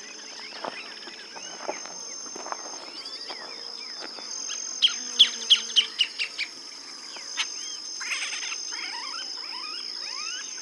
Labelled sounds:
Greater Thornbird (Phacellodomus ruber)
- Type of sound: song